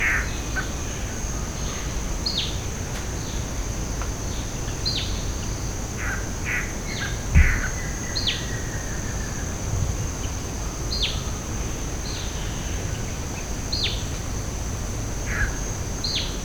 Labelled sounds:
Grey Antbird (Cercomacra cinerascens)
- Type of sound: song
- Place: Peru
- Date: 2009-07-28